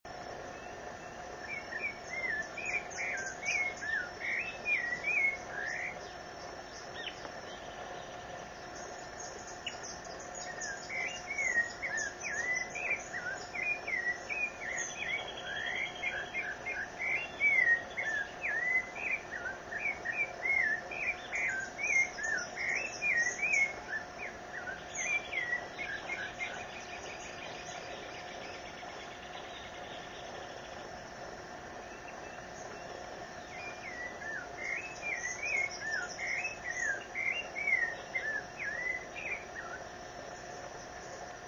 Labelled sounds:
Rufous-bellied Thrush (Turdus rufiventris)
- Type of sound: song
- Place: Estância Santa Maria - Jaguarão, Rio Grande do Sul, Brazil
- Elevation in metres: 25
- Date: 2005-12-31 16:18